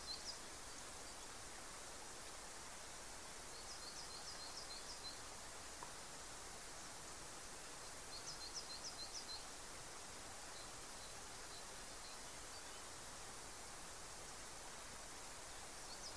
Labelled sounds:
Coal Tit (Periparus ater)